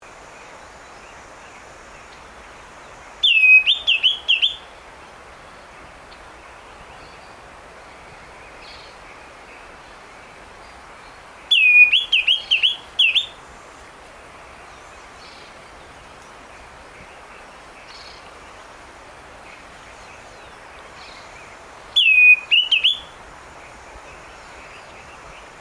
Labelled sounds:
Greenish Schiffornis (Schiffornis virescens)
- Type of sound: song
- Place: Red Trail, Reserva Ecologica Guapiaçu, RJ, Brazil
- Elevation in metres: 900
- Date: 2017-11-12 14:30
- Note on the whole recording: About 25ft away in mature Atlantic rain forest/elfin forest